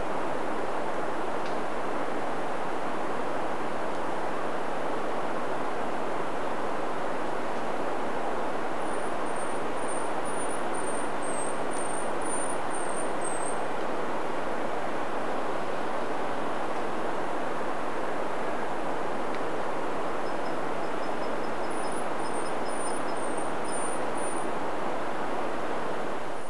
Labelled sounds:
Olive-striped Flycatcher (Mionectes olivaceus)
- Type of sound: song